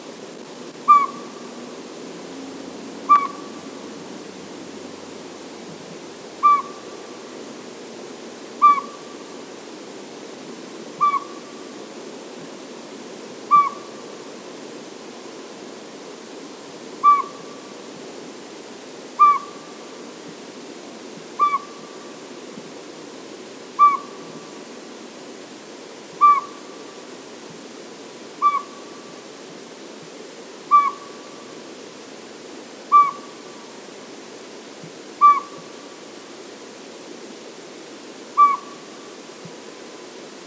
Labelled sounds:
Northern Pygmy Owl (Glaucidium californicum)
- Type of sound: call
- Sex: male
- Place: Winston Springs, San Gabriel Mountains, Los Angeles County, California, United States
- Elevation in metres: 2000
- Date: 2019-06-25 20:12
- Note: Recorded at a range of about 40 meters while the bird was perched in a white fir. Habitat: open forest on a north-facing slope with white fir, Jeffrey pine, sugar pine, incense cedar, and canyon live oak. Equipment: Sony PCM-M10, Sennheiser ME62, and a Telinga 22 inch parabola hand-held. Edits: trimmed and normalized to -3 dB